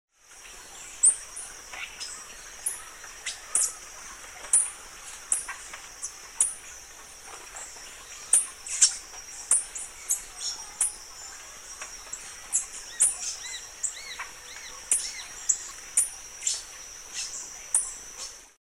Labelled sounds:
Bananaquit (Coereba flaveola)
- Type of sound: call
- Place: Casa Maria, Carabobo 700 -, Venezuela
- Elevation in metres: 750
- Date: 1996-11-24 07:00